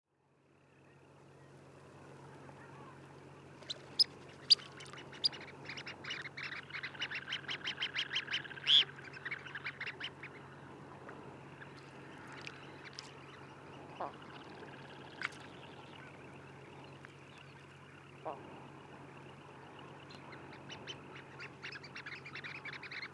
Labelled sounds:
Red Phalarope (Phalaropus fulicarius)
- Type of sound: song
- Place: Barrow, North Slope Borough, Alaska, United States
- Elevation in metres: 0
- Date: 2017-06-14 23:19